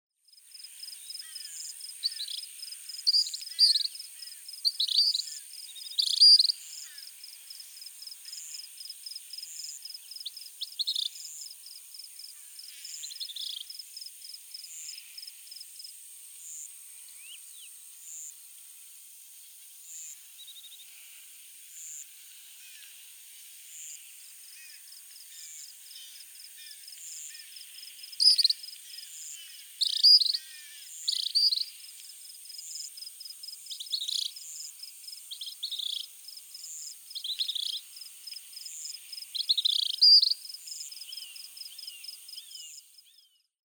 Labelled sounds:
Grey Kingbird (Tyrannus dominicensis)
- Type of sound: call
- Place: Flamingo Campground, Everglades National Park, Florida, United States
- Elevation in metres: 0
- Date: 2014-07-04 09:06
- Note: in campground with scattered trees